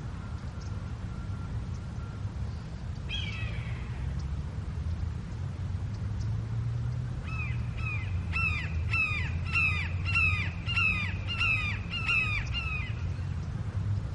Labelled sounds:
Red-shouldered Hawk (Buteo lineatus)
- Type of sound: alarm call